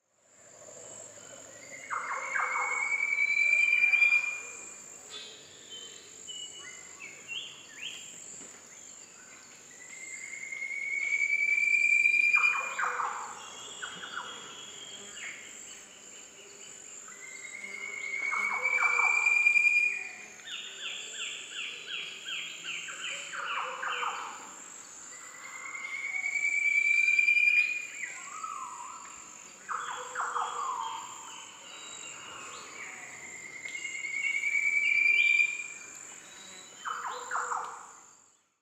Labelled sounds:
Shining Flycatcher (Myiagra alecto)
- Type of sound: song
- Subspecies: wardelli
- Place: Cook's Hut Camping Area, Iron Range National Park, Queensland, Australia
- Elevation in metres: 40
- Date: 2018-08-28 07:00